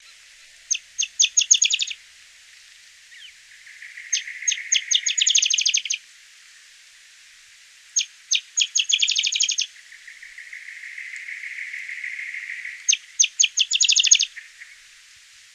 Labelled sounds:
Rufous-winged Sparrow (Peucaea carpalis)
- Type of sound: song
- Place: Saguaro National Park, AZ, United States
- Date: 2007-02-19 07:10
- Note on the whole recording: ID certainty 80%. (Archiv. tape 500 side A track 401 seq. A)